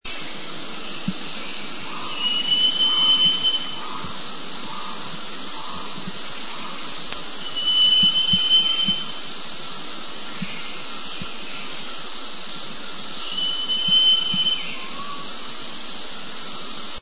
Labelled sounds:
Green Cochoa (Cochoa viridis)
- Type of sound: song
- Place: Doi Inthanon, Thailand